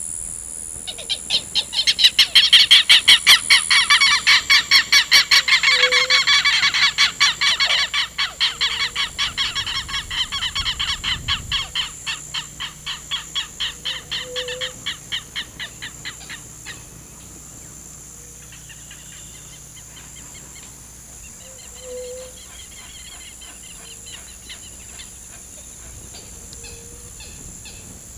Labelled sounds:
Southern Lapwing (Vanellus chilensis)
- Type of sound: song
- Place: Finca La Bretaña, Vereda Guaracuara, San Luis de Palenque, Casanare, Colombia
- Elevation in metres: 190
- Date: 2012-07-06 07:30